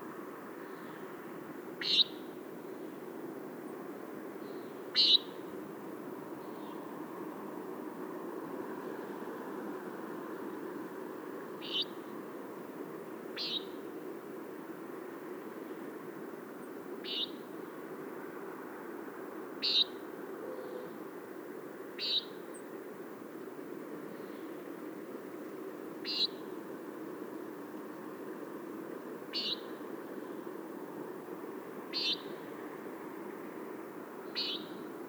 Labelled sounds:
Common Nighthawk (Chordeiles minor)
- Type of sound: call